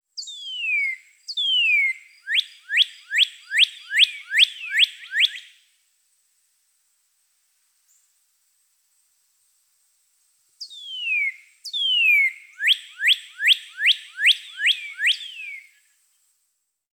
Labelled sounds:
Northern Cardinal (Cardinalis cardinalis)
- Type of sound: song, subsong
- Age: adult
- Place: Toronto, Toronto Division, Ontario, Canada
- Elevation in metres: 120
- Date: 2018-08-06 09:00
- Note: Neumann KMR82i. Tree in backyard